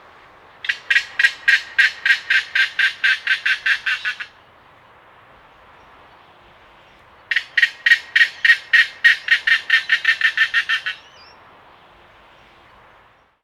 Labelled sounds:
Australasian Darter (Anhinga novaehollandiae)
- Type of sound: call
- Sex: male
- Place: Kyeemagh, Rockdale City Council, New South Wales, Australia
- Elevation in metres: 0
- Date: 2017-05-05 04:00
- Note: Calls from two males perched near each other